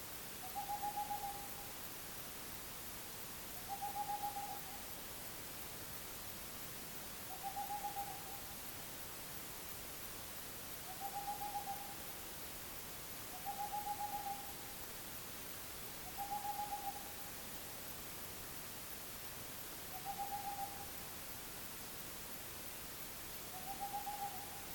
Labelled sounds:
Boreal Owl (Aegolius funereus)